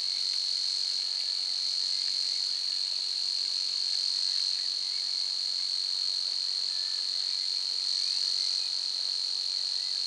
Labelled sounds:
Savi's Warbler (Locustella luscinioides)